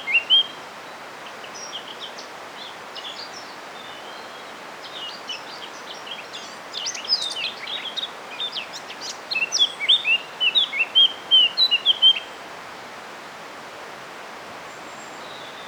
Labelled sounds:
Eurasian Blackcap (Sylvia atricapilla)
- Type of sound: song